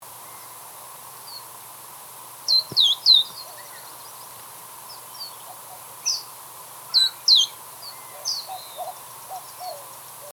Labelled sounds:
Verdin (Auriparus flaviceps)
- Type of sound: song
- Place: Picacho State Recreation Area, Imperial County, California, United States
- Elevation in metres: 60
- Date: 2021-05-18 06:00